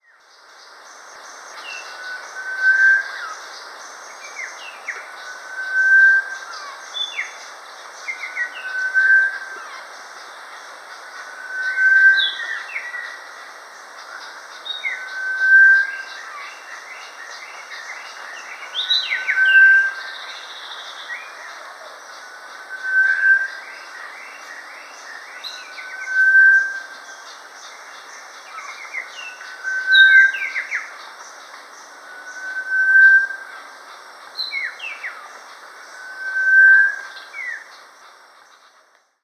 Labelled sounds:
Dark-throated Oriole (Oriolus xanthonotus)
- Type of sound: call
- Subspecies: persuasus
- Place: Napsan Road, Palawan, MIMAROPA, Philippines
- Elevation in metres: 380
- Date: 2024-03-18 08:43